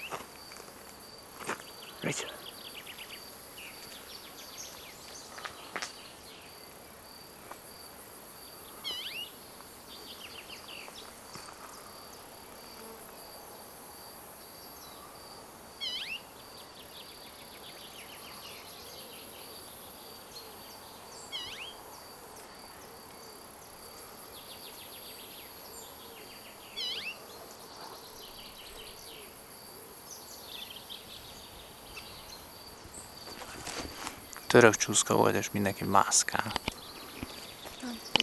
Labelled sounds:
Krüper's Nuthatch (Sitta krueperi)
- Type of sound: call